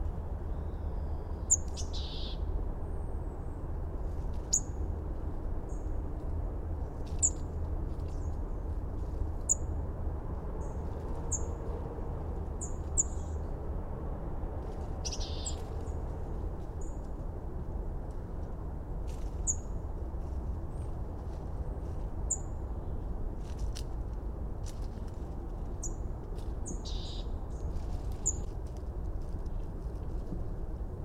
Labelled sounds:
Mexican Chickadee (Poecile sclateri)